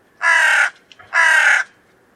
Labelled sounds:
Hooded Crow (Corvus cornix)
- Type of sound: call
- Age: adult
- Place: Berlin-Kreuzberg, Germany
- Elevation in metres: 40
- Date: 2022-08-29 08:03
- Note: An adult Hooded crow (Corvus cornix) calls for attention. Urban enviroment with maple, poplar, basswood and plane trees, and also some bushes and lawns. Feeding place covered with gravel. WS853. Gain: 6 dB; NR: -9 dB; LPF: No; HPF: No. 14°C, light wind w, overcast sky. Bird ID verified by automatic wildlife camera